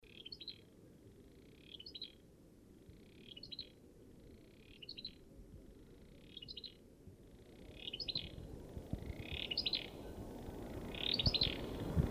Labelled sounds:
Tawny-crowned Pygmy Tyrant (Euscarthmus meloryphus)
- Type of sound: song
- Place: Carapebus, Rio de Janeiro, Brazil
- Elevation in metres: 10
- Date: 2012-07-07 00:00